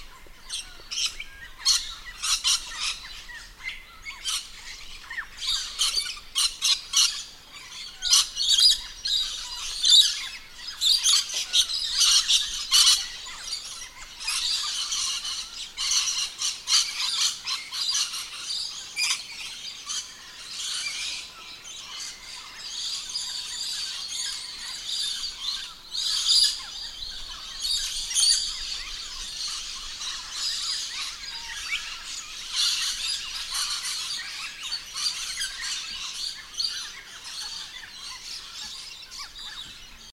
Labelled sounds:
Red-collared Lorikeet (Trichoglossus rubritorquis)